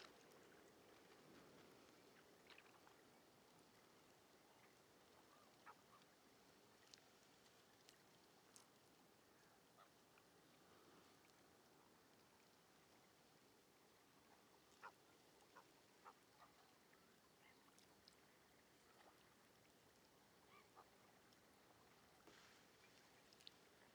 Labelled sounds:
Mute Swan (Cygnus olor)
- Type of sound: call